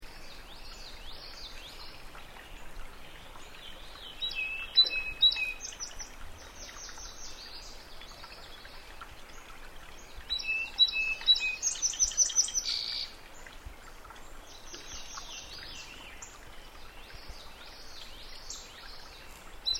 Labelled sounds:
Song Sparrow (Melospiza melodia)
- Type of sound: song
- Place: Yale-Meyers Forest, Union, Tolland County, Connecticut, United States
- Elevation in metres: 240
- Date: 2014-06-08 19:30
- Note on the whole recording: Two distinct variations